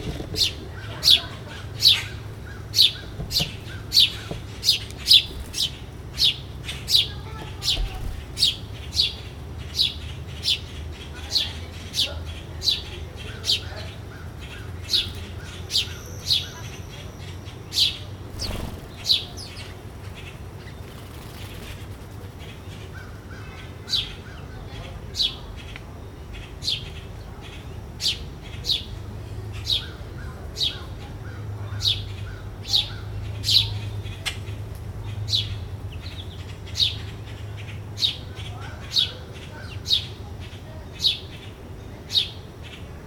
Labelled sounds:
House Sparrow (Passer domesticus)
- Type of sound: call